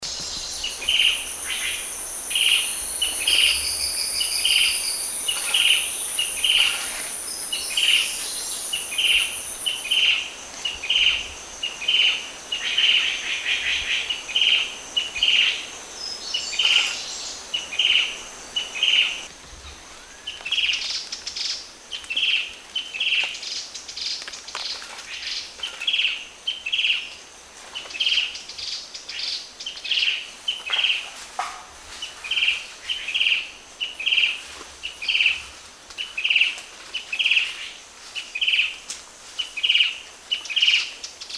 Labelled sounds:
Red-tailed Vanga (Calicalicus madagascariensis)
- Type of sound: call
- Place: Chez Arol, Masoala NP, Madagascar
- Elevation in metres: 200
- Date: 2013-12-06 10:00